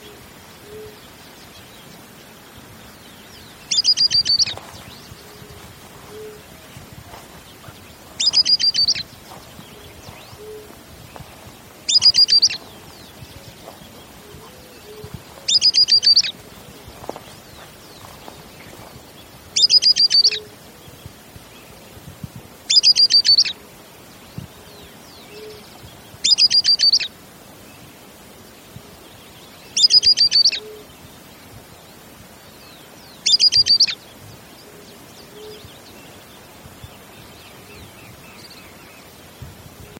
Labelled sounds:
Southern Beardless Tyrannulet (Camptostoma obsoletum)
- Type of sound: dawn song